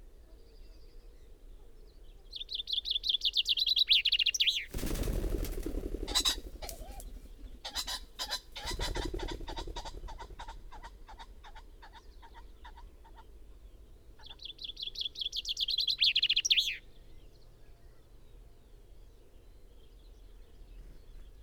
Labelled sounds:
Common Chaffinch (Fringilla coelebs)
- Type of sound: song
- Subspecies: coelebs
- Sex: male
- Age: adult
- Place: Ryedale District (near Helperthorpe), North Yorkshire, England, United Kingdom
- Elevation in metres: 80
- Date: 2022-05-12 05:51